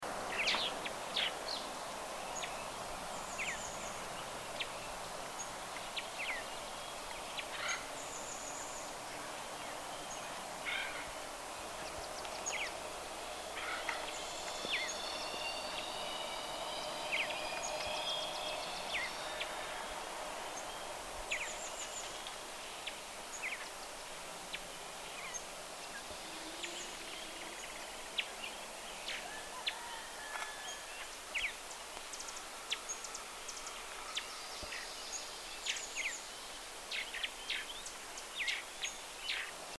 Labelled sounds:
Sinaloa Martin (Progne sinaloae)
- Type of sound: flight call
- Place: Durango Highway KM 211, Sinaloa, Mexico
- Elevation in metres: 2000
- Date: 2015-04-14 06:53